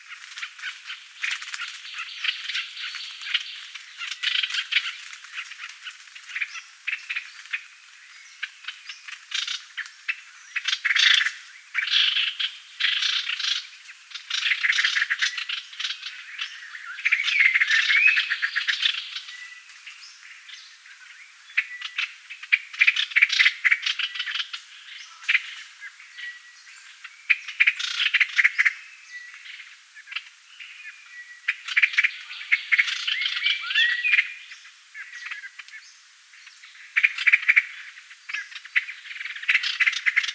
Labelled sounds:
Placid Greenbul (Phyllastrephus placidus)
- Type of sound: song
- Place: Dibililo camp, Mafwemiro forest, Mpwapwa, Dodoma Region, Tanzania
- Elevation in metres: 1972
- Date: 2019-06-04 06:41